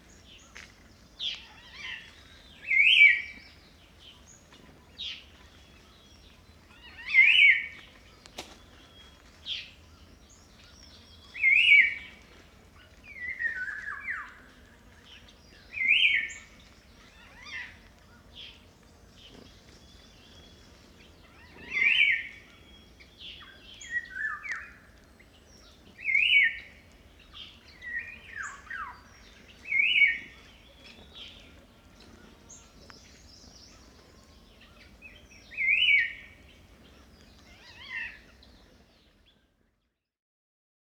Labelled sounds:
Chestnut-crowned Laughingthrush (Trochalopteron erythrocephalum)
- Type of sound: song